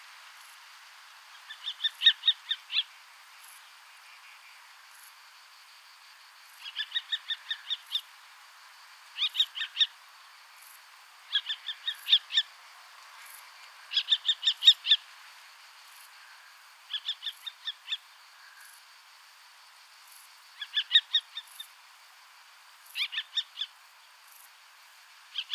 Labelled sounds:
Common Kestrel (Falco tinnunculus)
- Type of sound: call, flight call
- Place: Magliano in Toscana, Provincia di Grosseto, Toscana, Italy
- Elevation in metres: 130
- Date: 2011-08-16 16:00